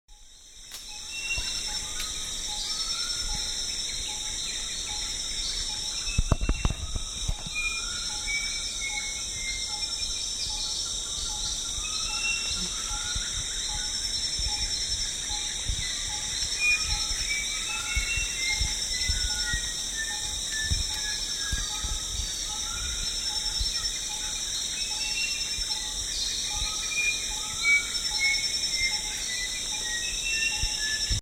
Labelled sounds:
Blackcap Illadopsis (Illadopsis cleaveri)
- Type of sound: song
- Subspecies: batesi
- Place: American University of Central Africa (AUCA), Equatorial Guinea
- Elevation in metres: 650
- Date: 2016-01-13 07:00
- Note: Upward series of whistles in the distance. eBird checklist